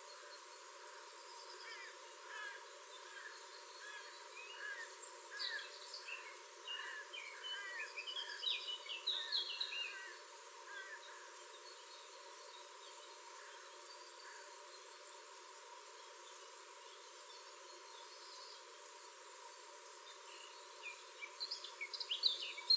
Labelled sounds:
Eurasian Blackcap (Sylvia atricapilla)
- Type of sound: song